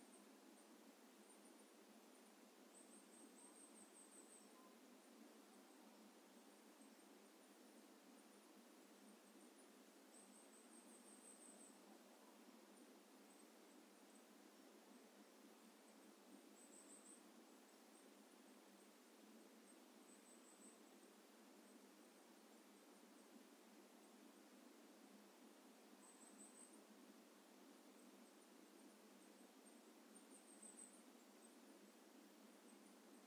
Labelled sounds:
Goldcrest (Regulus regulus)